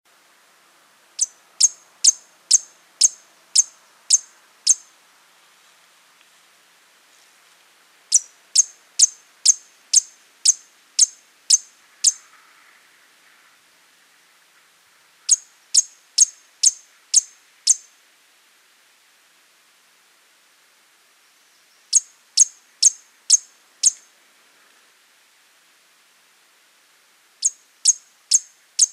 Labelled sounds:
Sparkling Violetear (Colibri coruscans)
- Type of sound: song, flight display song
- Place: Bombeo, Cochabamba, Bolivia
- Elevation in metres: 3800
- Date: 2021-02-24 16:50